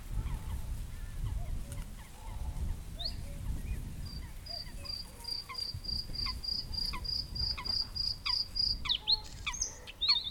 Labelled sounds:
Bluethroat (Luscinia svecica)
- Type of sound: song